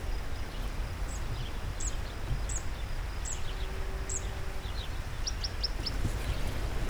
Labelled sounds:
Zitting Cisticola (Cisticola juncidis)
- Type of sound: flight call
- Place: Mas d'Agon, Camargue, France
- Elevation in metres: 0
- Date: 2023-07-23 06:00
- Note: 2 differents calls